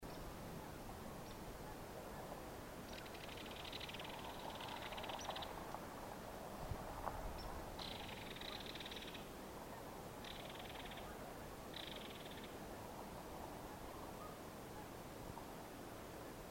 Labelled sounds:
Belted Kingfisher (Megaceryle alcyon)
- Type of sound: flight call
- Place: Bombay Hook NWR, Kent, Delaware, United States
- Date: 2012-12-28 16:35
- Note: Calls while flying away, flushed?